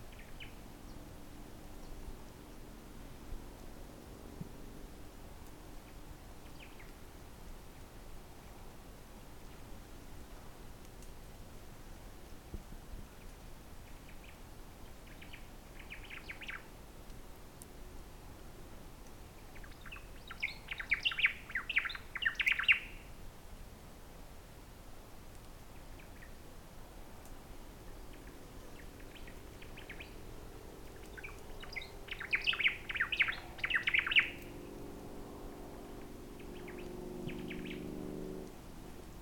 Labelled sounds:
Omao (Myadestes obscurus)
- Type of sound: song